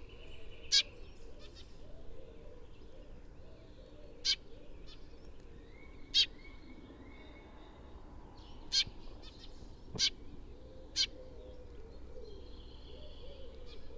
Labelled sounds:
Eurasian Tree Sparrow (Passer montanus)
- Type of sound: call